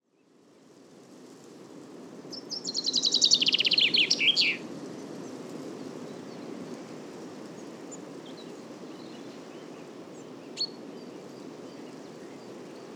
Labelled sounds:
Common Chaffinch (Fringilla coelebs)
- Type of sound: song
- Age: adult
- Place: Arrondissement de Vannes (near Peillac), Morbihan, Brittany, La Garlaie du Plessis, France
- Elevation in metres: 10
- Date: 2024-03-30 16:53
- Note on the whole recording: Formation sur la bioacoustique avec l'association Animal Debout, Rennes (35), France - Training about bioacoustic, with the NGO Animal Debout, Rennes (35), Brittany, France. In the wind